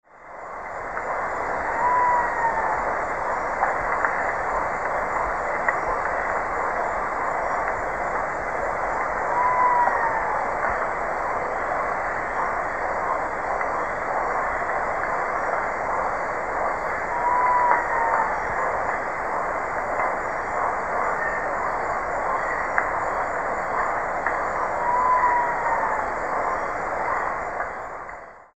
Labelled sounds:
Choco Screech Owl (Megascops centralis)
- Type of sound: call
- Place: Esmeraldas: Playa de Oro, foothill zone ca. 7 km E of village, Río Santiago, Ecuador
- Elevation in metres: 120
- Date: 1997-08-05